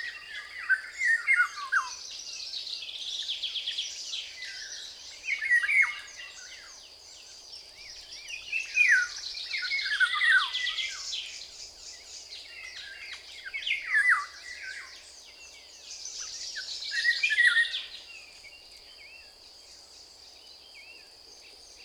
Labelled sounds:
Eurasian Golden Oriole (Oriolus oriolus)